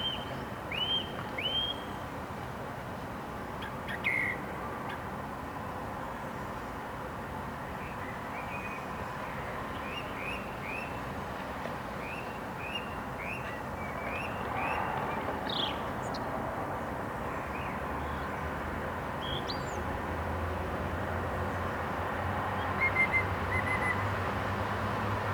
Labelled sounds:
Song Thrush (Turdus philomelos)
- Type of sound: song